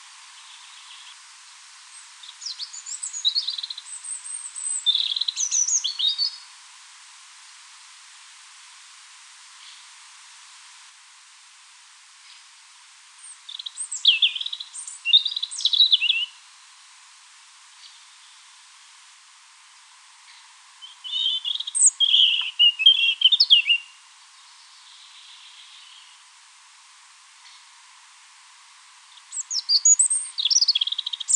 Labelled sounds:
European Robin (Erithacus rubecula)
- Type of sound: song